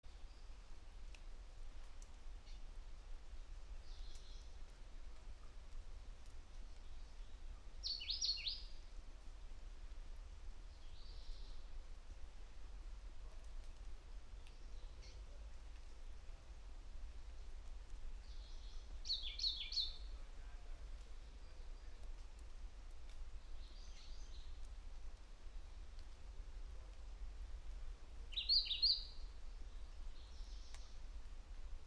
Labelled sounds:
Bianchi's Warbler (Phylloscopus valentini)
- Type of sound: song
- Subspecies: valentini
- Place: Longcanggou, Sichuan, China
- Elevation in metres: 1800
- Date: 2016-06-09 13:00